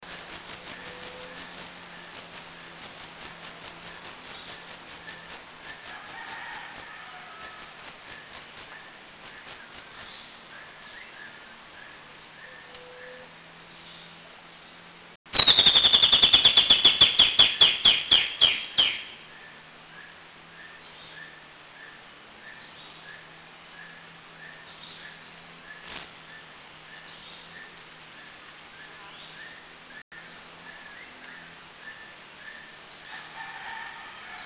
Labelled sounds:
White-bellied Antbird (Myrmeciza longipes)
- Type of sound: song
- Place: Old Gamboa Road, Panama Province, Panama
- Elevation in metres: 30
- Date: 2012-04-28